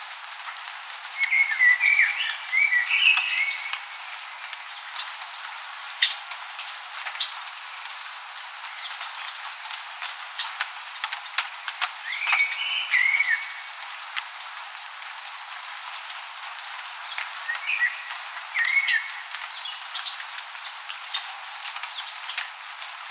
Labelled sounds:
Common Blackbird (Turdus merula)
- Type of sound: song